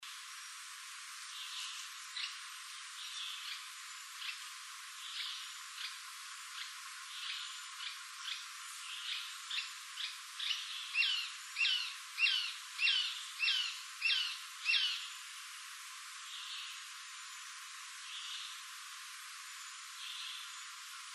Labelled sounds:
Ochre-bellied Flycatcher (Mionectes oleagineus)
- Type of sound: song
- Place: Mata do Matão, Fazenda Pindoba, Campo Alegre, Alagoas., Brazil
- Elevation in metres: 160
- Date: 2009-03-08 07:30